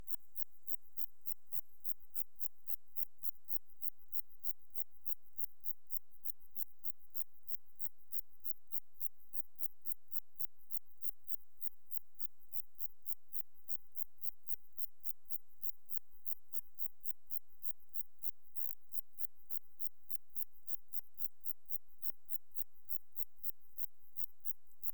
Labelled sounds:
Basque Bush-cricket (Zeuneriana abbreviata)
- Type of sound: calling song
- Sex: male
- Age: adult
- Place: (Pyrénées Atlantiques) Gan, France
- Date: 2020-08-08 10:58